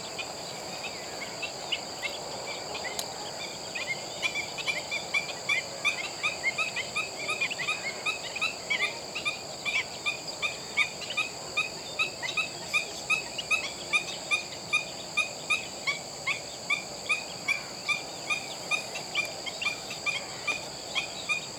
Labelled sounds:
Black-winged Stilt (Himantopus himantopus)
- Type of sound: alarm call